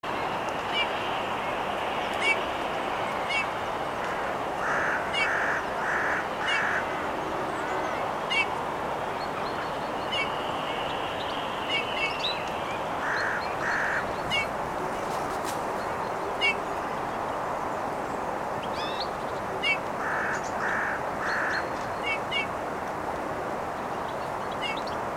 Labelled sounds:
Eurasian Bullfinch (Pyrrhula pyrrhula)
- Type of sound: call
- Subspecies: pyrrhula
- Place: Cheboksary, gorod Cheboksary, Chuvashia Republic, Russian Federation
- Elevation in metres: 150
- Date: 2015-01-15 11:30